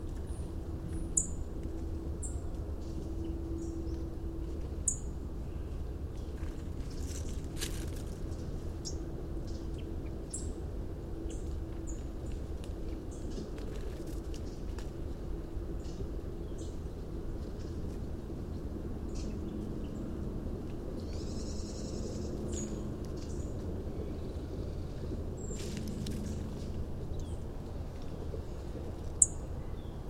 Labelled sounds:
Slate-throated Whitestart (Myioborus miniatus)
- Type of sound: call
- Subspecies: miniatus
- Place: Mex DF entrance Desierto de los Leones, Mexico
- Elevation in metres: 2900
- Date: 2015-11-21 10:30